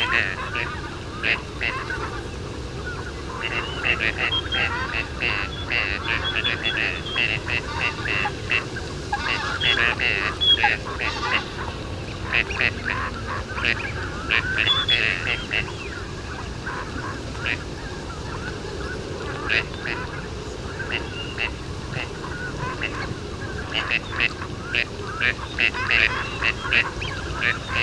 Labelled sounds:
Gadwall (Mareca strepera)
- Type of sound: call